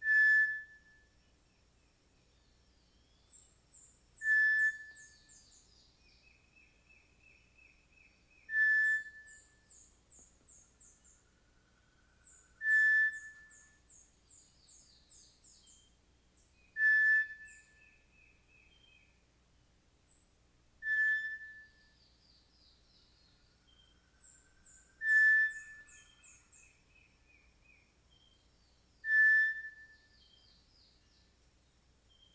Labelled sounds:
Cinereous Tinamou (Crypturellus cinereus)
- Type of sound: song